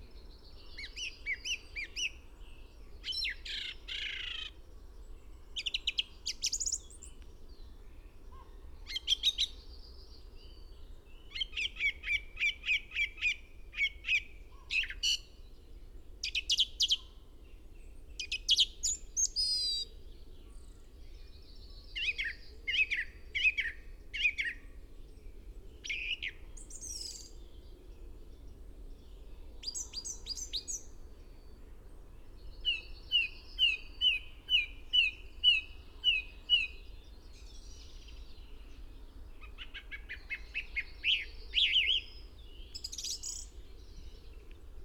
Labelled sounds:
Song Thrush (Turdus philomelos)
- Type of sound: song